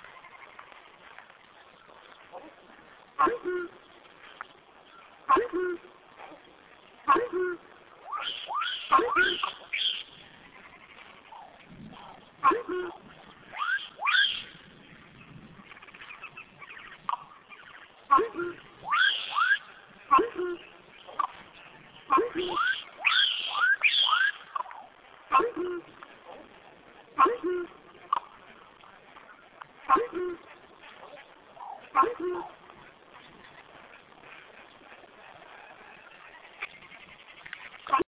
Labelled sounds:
Horned Screamer (Anhima cornuta)
- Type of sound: Song